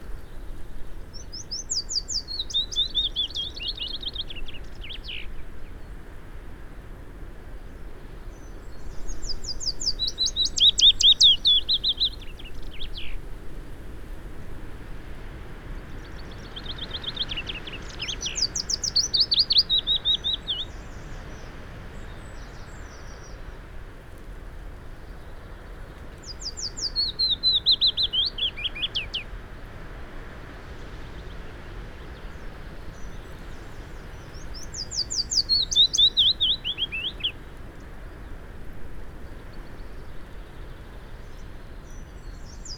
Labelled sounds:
Willow Warbler (Phylloscopus trochilus)
- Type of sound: song